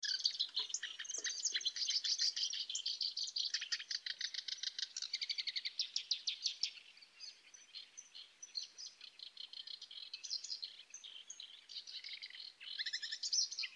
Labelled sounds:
Black-browed Reed Warbler (Acrocephalus bistrigiceps)
- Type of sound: song
- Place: Chong Ming Dong Tan NR, China
- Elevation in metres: 0
- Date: 2019-05-21 8:31